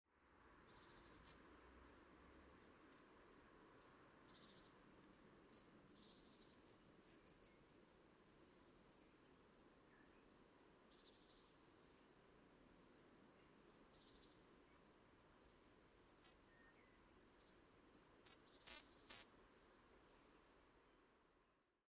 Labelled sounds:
Short-toed Treecreeper (Certhia brachydactyla)
- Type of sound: call
- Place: Helsingborg, Helsingborg, Skåne län, Sweden
- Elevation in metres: 40
- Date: 2017-03-14 09:00
- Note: Individual of the recent expansion in to Sweden